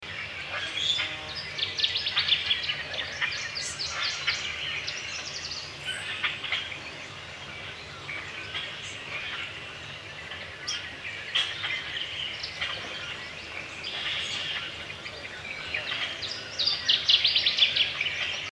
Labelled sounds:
Northern Waterthrush (Parkesia noveboracensis)
- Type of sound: song
- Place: Lake Cormorant, DeSoto County, Mississippi, United States
- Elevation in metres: 60
- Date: 2016-04-23 11:30
- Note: bird heard. did not respond to playback but re-located. in wet bottomland hardwood area with dense understory